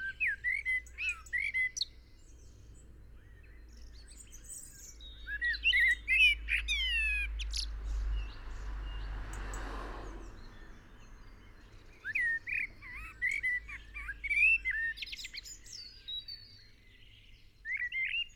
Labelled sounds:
Common Blackbird (Turdus merula)
- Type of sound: song